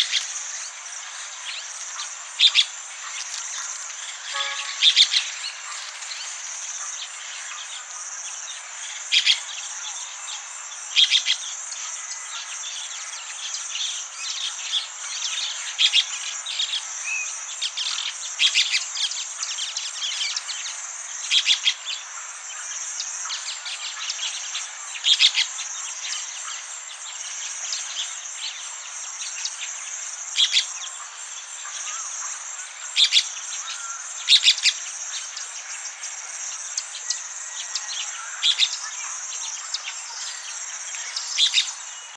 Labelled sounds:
Yellow-billed Shrike (Corvinella corvina)
- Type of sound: call